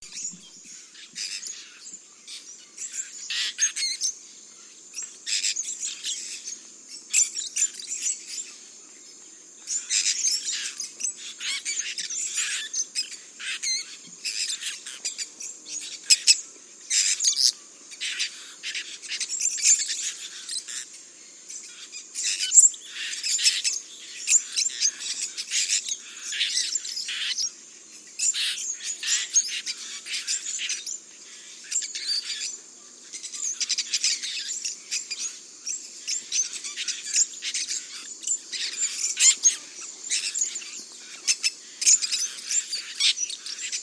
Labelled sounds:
Red-flanked Lorikeet (Hypocharmosyna placentis)
- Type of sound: call
- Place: Foli, Halmahera, Indonesia
- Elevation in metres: 120
- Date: 2017-07-08 07:30